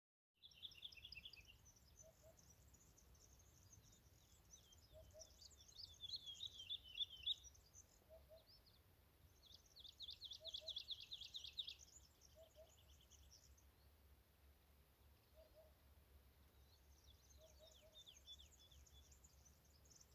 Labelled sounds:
Woodlark (Lullula arborea)
- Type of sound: song
- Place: Casali del Manco, Province of Cosenza, Calabria, Italy
- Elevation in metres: 1400
- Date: 2021-04-09 12:23